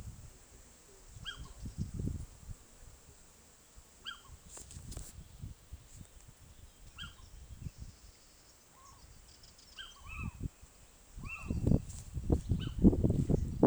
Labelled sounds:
Little Owl (Athene noctua)
- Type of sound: call
- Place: Punta Camorro, Tarifa, Cádiz, Andalusia, Spain
- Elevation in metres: 50
- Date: 2024-03-05 12:24
- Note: Two birds (second bird calling ("answering") at the end of the recording). One bird heard calling from the same area on previous days. Phone recording through the Merlin app. Edited in Audacity: Trimmed (13.7 secs. of original 55 secs. recoring). High-pass filter: 400 Hz. Gain: +3 dB